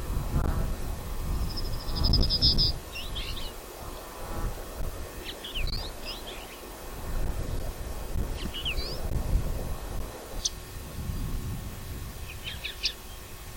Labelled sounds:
Twite (Linaria flavirostris)